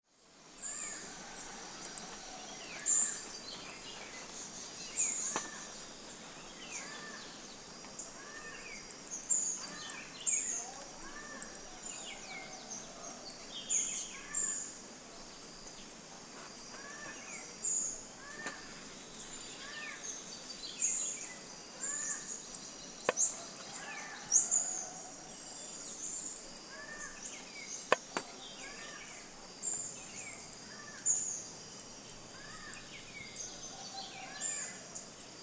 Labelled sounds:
Black Jacobin (Florisuga fusca)
- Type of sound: canto
- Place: RPPN Pedra D'Anta, Lagoa dos Gatos-PE, Pernambuco, Brazil
- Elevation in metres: 595
- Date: 2017-06-08 06:05
- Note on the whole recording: remarks:Macho jovem; habitat:Mata Atlântica - altitude; recorder:Sony PCM-M10; microphone:Sennheiser ME-066; volume setting:6.; weather:Nublado